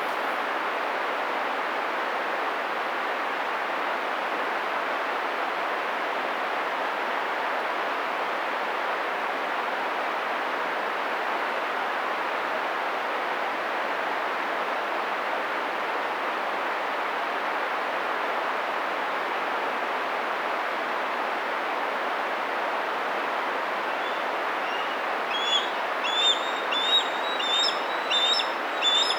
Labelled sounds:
Harris's Hawk (Parabuteo unicinctus)